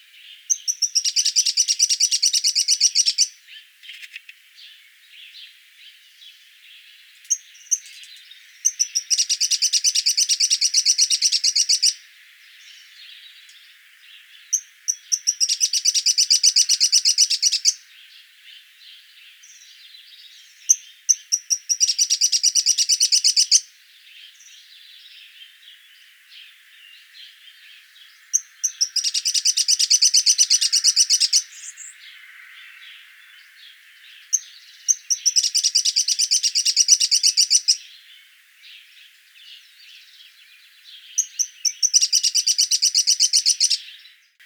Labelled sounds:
Plain-mantled Tit-Spinetail (Leptasthenura aegithaloides)